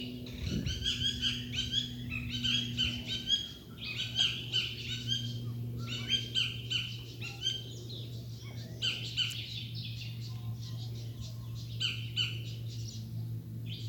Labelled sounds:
Torresian Kingfisher (Todiramphus sordidus)
- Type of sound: call
- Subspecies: sordidus
- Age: adult
- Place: Lee Point, Darwin Municipality, Northern Territory, Australia
- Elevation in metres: 10
- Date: 2024-04-05 08:19
- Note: calls from two birds